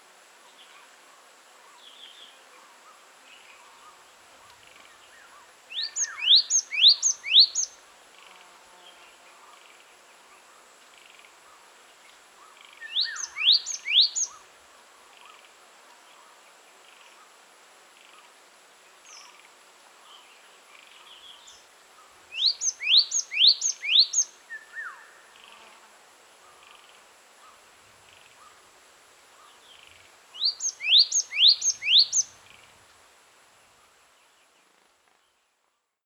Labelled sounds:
Japanese Tit (Parus minor)
- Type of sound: song